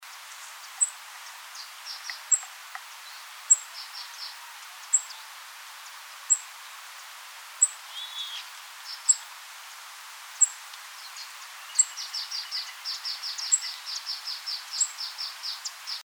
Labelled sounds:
Mangrove Sunbird (Anthreptes gabonicus)
- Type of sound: call
- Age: adult
- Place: Coagri, Quinhámel, Biombo, Guinea-Bissau
- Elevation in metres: 10
- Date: 2020-02-09 08:30